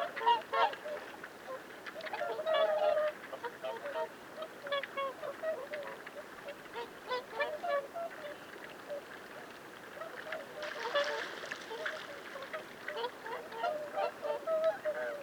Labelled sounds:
Whooper Swan (Cygnus cygnus)
- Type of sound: call